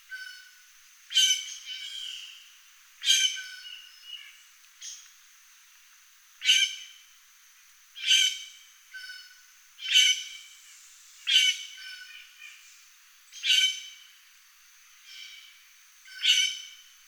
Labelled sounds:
Blue Jay (Cyanocitta cristata)
- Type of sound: call